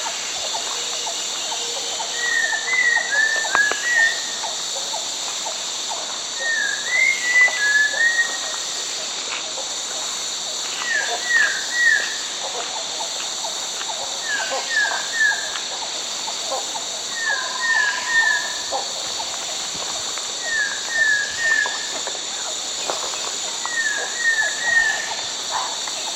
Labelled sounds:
Rufous-tailed Shama (Copsychus pyrropygus)
- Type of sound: song